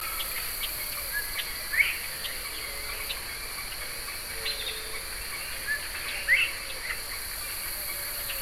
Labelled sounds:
Northern Bobwhite (Colinus virginianus)
- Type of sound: song
- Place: Hotel Talinul grounds, San Luis Potosí 100 -, Mexico
- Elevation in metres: 300
- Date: 2000-06-07 17:00